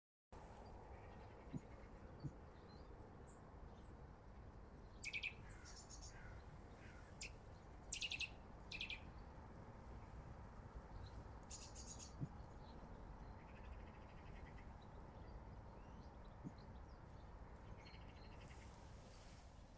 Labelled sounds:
Eurasian Nuthatch (Sitta europaea)
- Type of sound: call
- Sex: male
- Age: adult
- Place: Great Britain (near Camelon), Falkirk, Scotland, United Kingdom
- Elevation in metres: 30
- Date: 2020-12-31 08:30